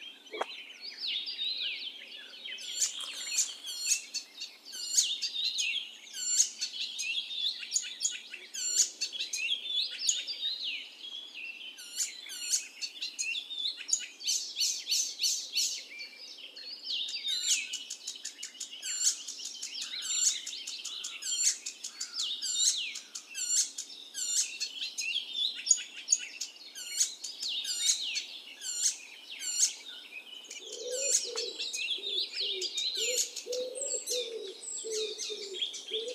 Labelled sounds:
Common Rosefinch (Carpodacus erythrinus)
- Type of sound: song